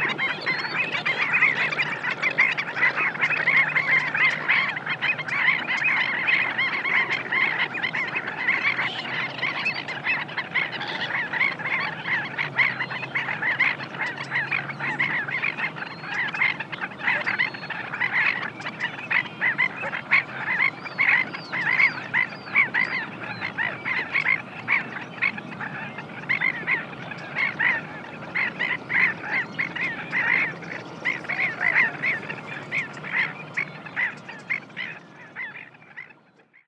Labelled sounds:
Black-necked Stilt (Himantopus mexicanus)
- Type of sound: call